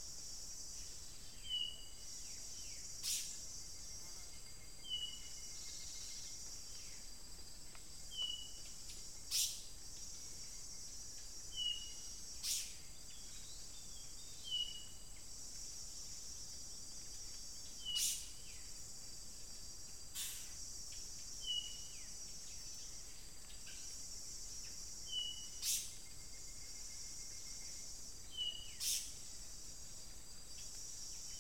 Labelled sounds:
Blue-billed Malimbe (Malimbus nitens)
- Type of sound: call